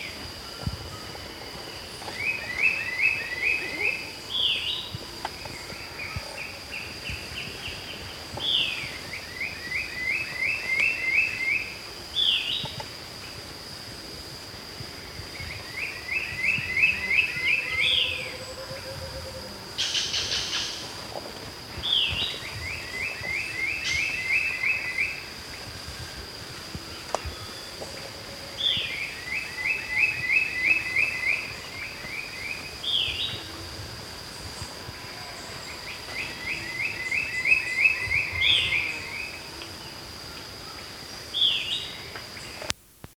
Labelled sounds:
Brown-billed Scythebill (Campylorhamphus pusillus)
- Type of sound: song